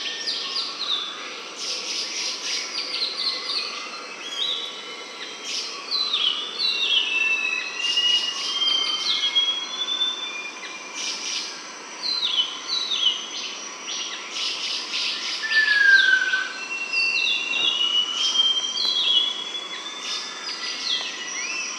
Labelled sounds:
Sunda Frogmouth (Batrachostomus cornutus)
- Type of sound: call